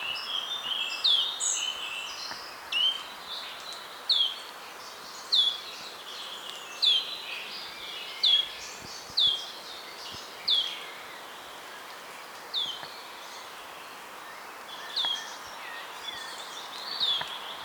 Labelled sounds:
Wood Warbler (Phylloscopus sibilatrix)